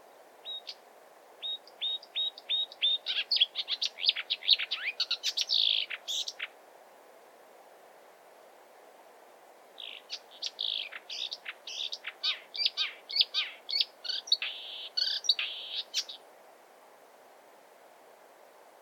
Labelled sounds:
Marsh Warbler (Acrocephalus palustris)
- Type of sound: song